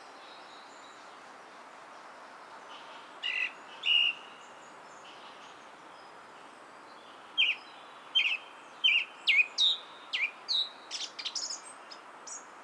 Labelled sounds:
Song Thrush (Turdus philomelos)
- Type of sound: song